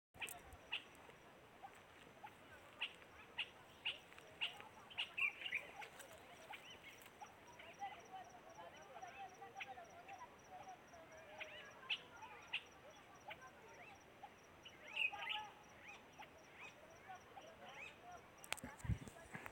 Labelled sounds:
Spot-flanked Barbet (Tricholaema lacrymosa)
- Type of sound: call, song
- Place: kwakilusu, oloitoktok, Kenya
- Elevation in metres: 1400
- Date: 2020-06-12 17:45